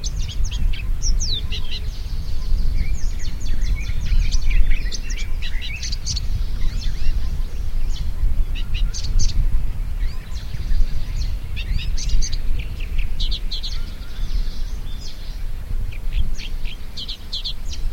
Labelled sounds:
Blunt-winged Warbler (Acrocephalus concinens)
- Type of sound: song